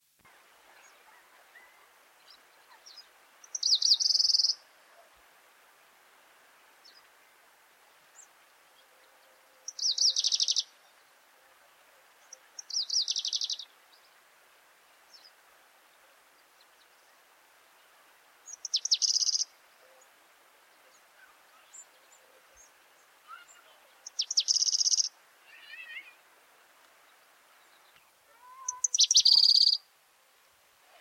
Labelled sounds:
Yellow-streaked Warbler (Phylloscopus armandii)
- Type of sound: song
- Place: Qinghai; Nanqian Forest, China
- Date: 2005-06-11
- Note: Previously published on AVoCet as AV4286. Certainty: not specifically indicated; recordist normally sees birds recorded and indicates if any question. GPS: Threatened Birds of Asia. noise reduction